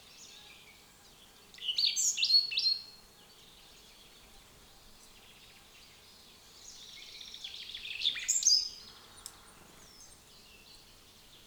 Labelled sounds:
Common Redstart (Phoenicurus phoenicurus)
- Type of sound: song